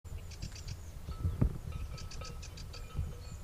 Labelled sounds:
Sardinian Warbler (Curruca melanocephala)
- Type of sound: call
- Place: castillo de las guardas, sevilla, andalucía, Spain
- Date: 2014-10-03
- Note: Mediterranean forest with Quercus Ilex, Olea Europaea and bush of Genista, Cytisus ant another species. Bosque mediterráneo principalmente de encinas y olivos con matorral de retama, aulaga y otras especies